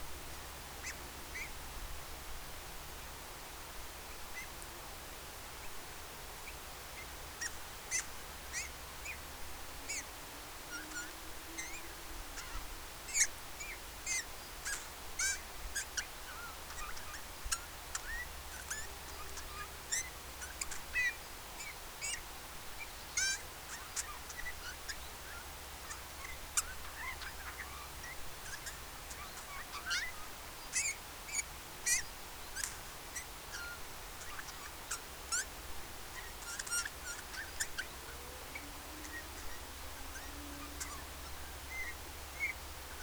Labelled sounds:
Eurasian Bullfinch (Pyrrhula pyrrhula)